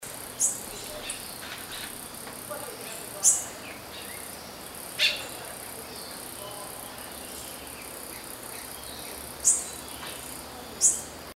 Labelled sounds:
Scarlet-rumped Tanager (Ramphocelus passerinii)
- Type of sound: call
- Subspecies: costaricensis
- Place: Estación Biológica Las Cruces, San Vito de Coto Brus, Puntarenas, Costa Rica
- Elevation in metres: 1500
- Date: 2012-07-06